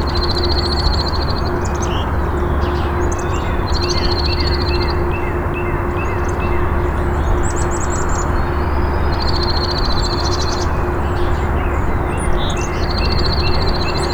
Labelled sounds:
Dark-eyed Junco (Junco hyemalis)
- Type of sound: song